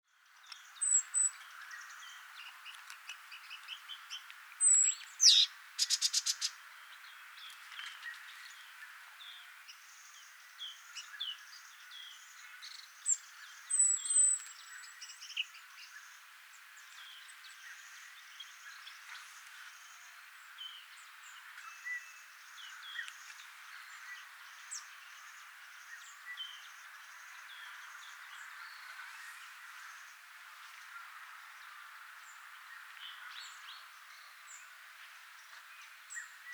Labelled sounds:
Green-backed Tit (Parus monticolus)
- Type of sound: call
- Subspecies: yunnanensis
- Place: Lugu Lake, Ninglang, Yunnan, China
- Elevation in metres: 2900
- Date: 2021-07-15 09:00